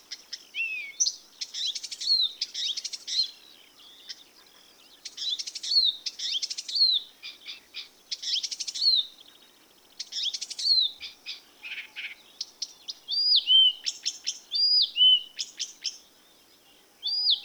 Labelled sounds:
Blyth's Reed Warbler (Acrocephalus dumetorum)